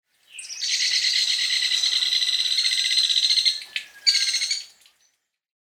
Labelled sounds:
Rufous-bellied Woodpecker (Dendrocopos hyperythrus)
- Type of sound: call
- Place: HanGu, Tianjin, China
- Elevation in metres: 10
- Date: 2020-05-09 12:00